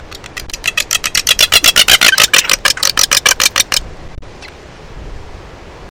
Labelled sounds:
Red-footed Booby (Sula sula)
- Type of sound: call
- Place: Tromelin Island, France
- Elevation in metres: 10
- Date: 2013-04-30 11:00
- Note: Adult arriving at nest